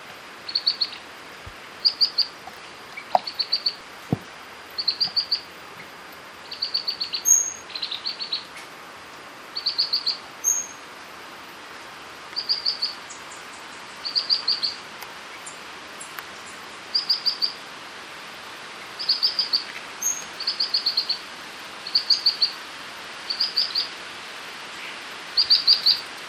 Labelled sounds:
Ochre-cheeked Spinetail (Synallaxis scutata)
- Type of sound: call, song
- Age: adult
- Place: Goiânia, Goiás, Fazenda Lageado, Brazil
- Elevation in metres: 900
- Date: 2021-07-01 10:53